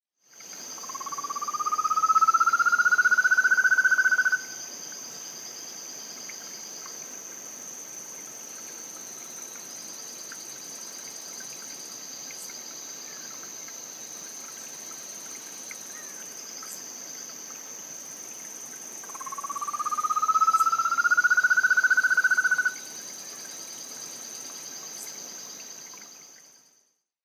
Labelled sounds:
Rufous-tailed Antthrush (Chamaeza ruficauda)
- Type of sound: song
- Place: São José dos Campos-São Paulo, Brazil
- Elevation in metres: 1
- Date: 2010-02-15 14:00